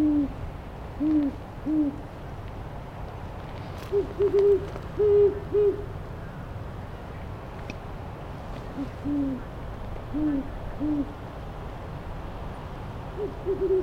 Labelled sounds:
Great Horned Owl (Bubo virginianus)
- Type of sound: song